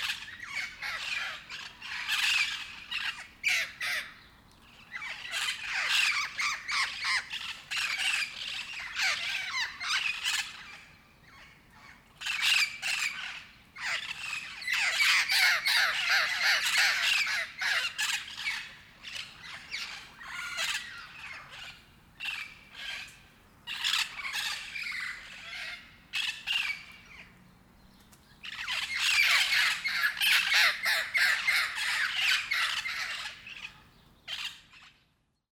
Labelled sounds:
Red-crowned Amazon (Amazona viridigenalis)
- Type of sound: Alarm?